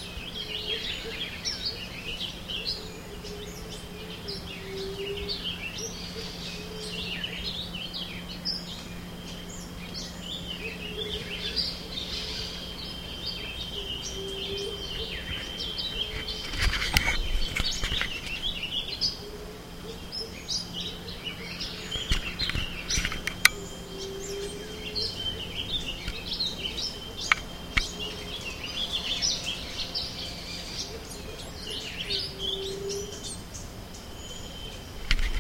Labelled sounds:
Warbling Vireo (Vireo gilvus)
- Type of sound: song